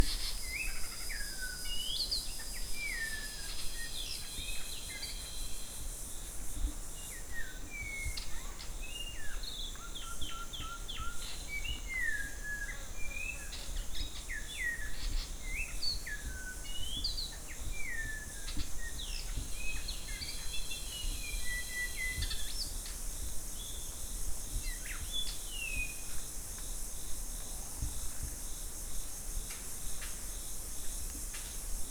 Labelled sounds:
Rufous-tailed Palm Thrush (Cichladusa ruficauda)
- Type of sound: song
- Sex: male
- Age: adult
- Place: trail bewteen plots 8 and 9, Petite savane, Lobeke National park, Cameroon
- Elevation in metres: 440
- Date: 2023-12-14 08:30
- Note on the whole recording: One male heard inside rain forest close to a small forest gap not too far from a big swamp with plenty of palm stands. As far as we know, this is the first documented occurrence record with tangible evidence of the species in Cameroon. There is an occurrence record from the southwest of Cameroon listed by Borrow west African bird book. Nonetheless, we have some doubts of the validity of this record because one of us (Francis Njie Motombi) lives in the area and never has registered the species in the southwest and he is a premier expert on Cameronian birds. The species was discovered previous day by my friend and main collaborator for the DFG project in Cameroon (Francis Njie Motombi) in the bai of petite savanna. He observed very well an adult male foraging on palm swamps, which was confirmed by me and another experienced colleague (Francis Luma). Next day I recorded this individual not too far from the bai. There were two Bleda notatus close, but we are totally sure that they cannot deliver this song. We also excluded Cossypha cyanocampter, which has a very different song (faster with more repetitive motifs). Based on this occurrence records, we consider that that species is present in this part of Cameroon at least as a sink population? We will prepare a corresponding note documenting the record